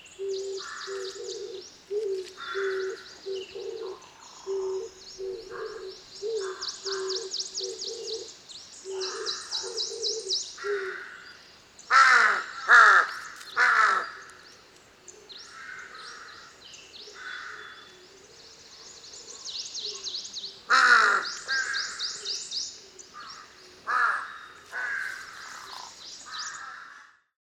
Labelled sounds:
Large-billed Crow (Corvus macrorhynchos)
- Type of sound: call